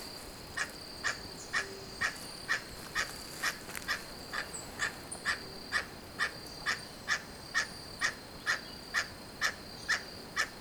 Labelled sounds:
Crimson-rumped Toucanet (Aulacorhynchus haematopygus)
- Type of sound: call